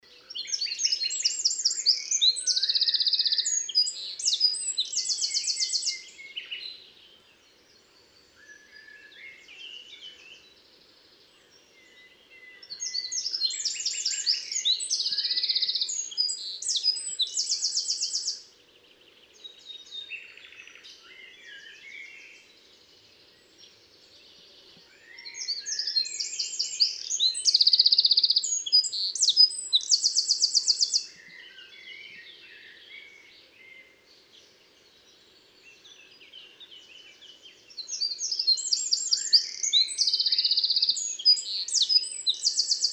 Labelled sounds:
Eurasian Wren (Troglodytes troglodytes)
- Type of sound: song
- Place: Fontaine-Française, Côte-d'Or, Bourgogne, France
- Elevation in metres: 220
- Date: 2006-06-18 06:00